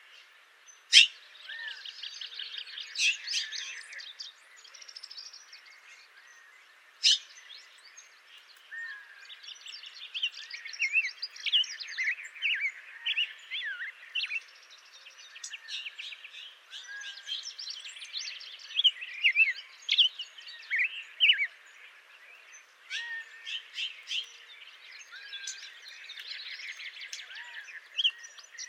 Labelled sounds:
Black-headed Grosbeak (Pheucticus melanocephalus)
- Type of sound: song